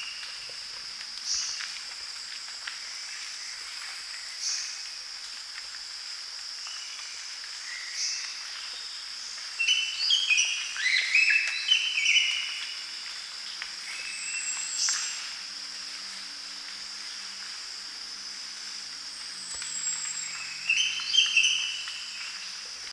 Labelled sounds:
Piping Crow (Corvus typicus)
- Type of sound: call